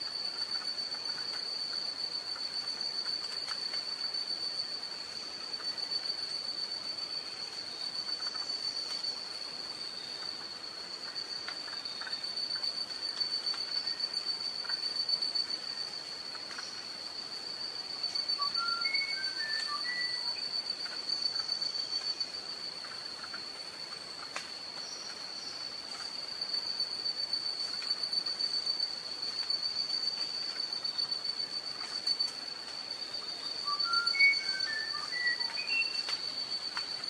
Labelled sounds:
Musician Wren (Cyphorhinus arada)
- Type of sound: song